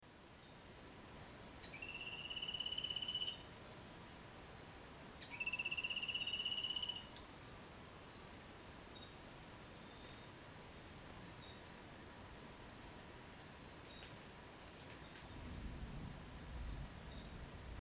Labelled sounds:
Trilling Gnatwren (Ramphocaenus melanurus)
- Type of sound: song
- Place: Omar Torrijos N.P., El Cope, Cocle province, Panama
- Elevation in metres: 900
- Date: 2012-09-28
- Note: bird close to his nest